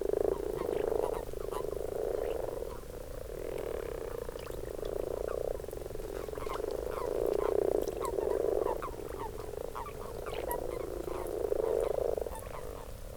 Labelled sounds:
Common Frog (Rana temporaria)
- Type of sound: advertisement call